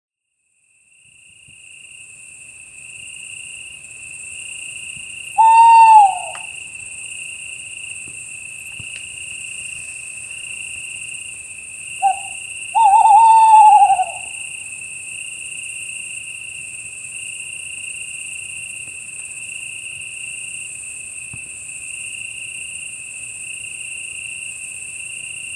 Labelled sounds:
Tawny Owl (Strix aluco)
- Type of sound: song
- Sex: male
- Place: Bocchigliero, Provincia di Cosenza, Calabria, Italy
- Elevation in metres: 1000
- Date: 2018-08-06 22:36